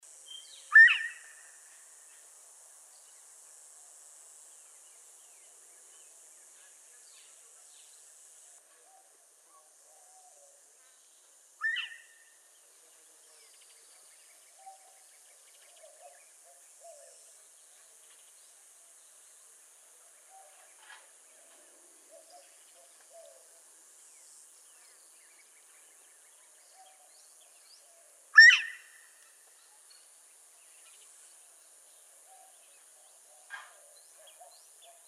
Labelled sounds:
Elegant Quail (Callipepla douglasii)
- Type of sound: song
- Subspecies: douglasii
- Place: Parque La Colorada, Álamos, Sonora, Mexico
- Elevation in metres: 400
- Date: 2018-07-19 17:49
- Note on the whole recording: calling inside a thicket; not seen